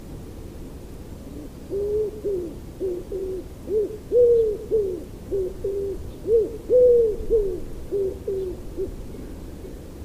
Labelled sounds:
Common Wood Pigeon (Columba palumbus)
- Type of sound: call
- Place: Roosendaal, Roosendaal, Noord-Brabant, Netherlands
- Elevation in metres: 10
- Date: 2020-09-13 09:43